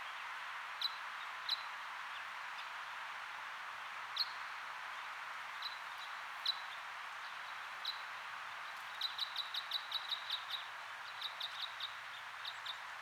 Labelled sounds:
Red Crossbill (Loxia curvirostra)
- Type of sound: call, flight call
- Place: Loveland Cemetery, Larimer County, Colorado, United States
- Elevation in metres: 1500
- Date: 2017-11-05 09:30
- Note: Lodgepole Type 5 among a mixed flock of crossbills feeding on cones in spruces